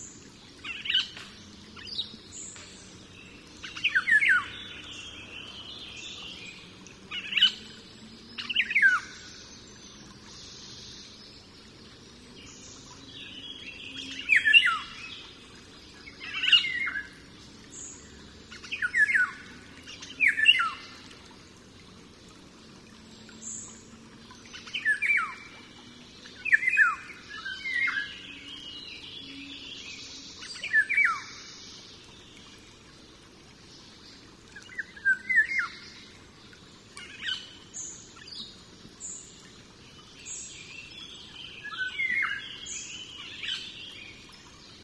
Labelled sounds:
Eurasian Golden Oriole (Oriolus oriolus)